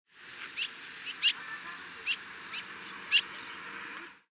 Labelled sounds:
Red-rumped Swallow (Cecropis daurica)